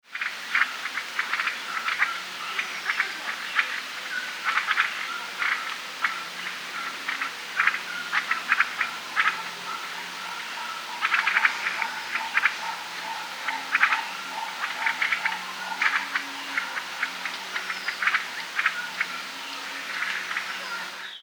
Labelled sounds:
Terrestrial Brownbul (Phyllastrephus terrestris)
- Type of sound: call
- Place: Dlinza Forest Nature Reserve, Kwazulu-Natal, South Africa
- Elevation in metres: 550
- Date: 2016-04-08 08:30
- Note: Quite intense calls from a party in the undergrowth of a Afromontane forest. Rather noisy (near the forest edge, and some human noise audible)